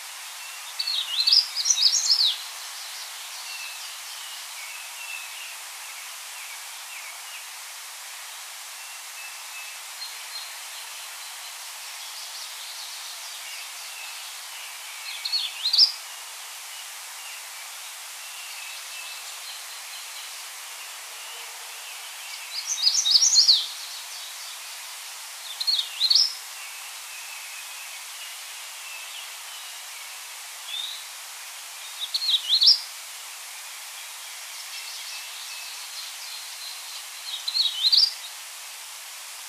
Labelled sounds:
Magnolia Warbler (Setophaga magnolia)
- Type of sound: song